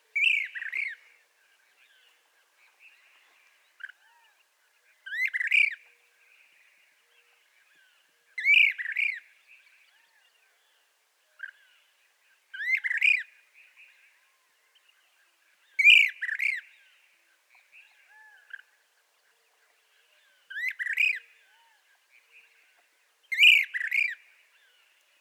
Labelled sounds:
Brown-crested Flycatcher (Myiarchus tyrannulus)
- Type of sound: dawn song